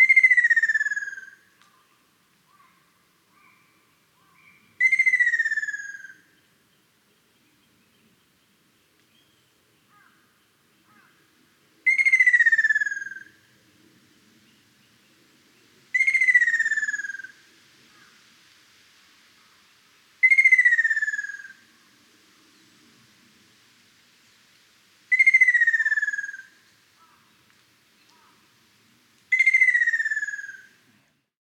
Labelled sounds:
Ruddy Kingfisher (Halcyon coromanda)